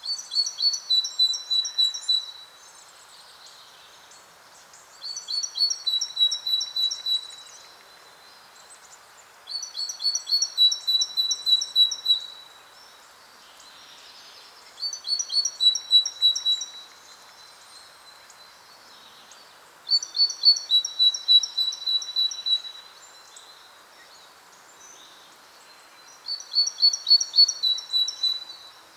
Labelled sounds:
Great Tit (Parus major)
- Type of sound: song